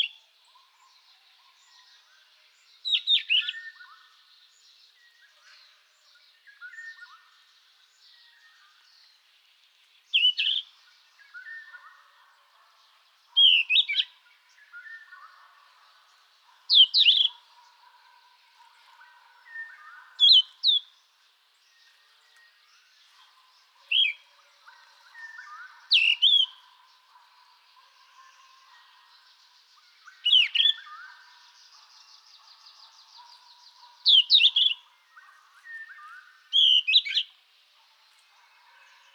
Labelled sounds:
Yellow-rumped Flycatcher (Ficedula zanthopygia)
- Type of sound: song